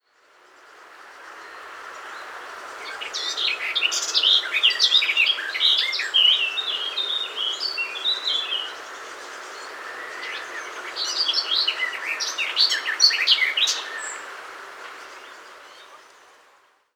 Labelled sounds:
Garden Warbler (Sylvia borin)
- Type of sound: song
- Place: San Valentino Alla Muta, Bolzano, Trentino-Alto Adige/Südtirol, Italy
- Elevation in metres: 1500
- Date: 2014-07-18 15:00